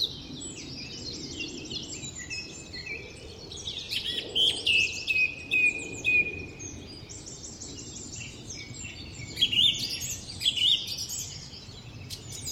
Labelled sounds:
Song Thrush (Turdus philomelos)
- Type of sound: song